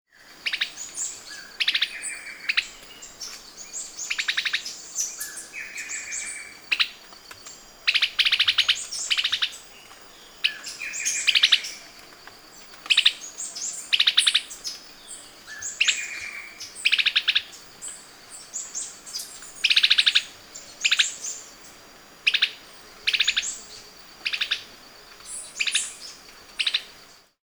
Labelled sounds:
Western Fire-eye (Pyriglena maura)
- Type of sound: call
- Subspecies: castanoptera
- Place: Wildsumaco, 5km NW Guagua Sumaco, Napo, Ecuador
- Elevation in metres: 1450
- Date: 2011-02-27 8:30